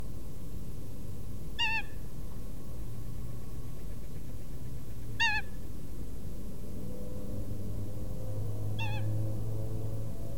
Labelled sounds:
Eurasian Coot (Fulica atra)
- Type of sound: flight call, nocturnal flight call
- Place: Great Britain (near Hunmanby), North Yorkshire, England, United Kingdom
- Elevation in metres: 60
- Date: 2022-04-09 21:40